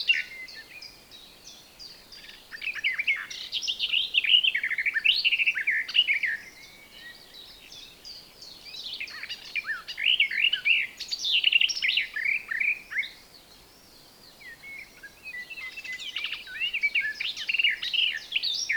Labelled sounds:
Garden Warbler (Sylvia borin)
- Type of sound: song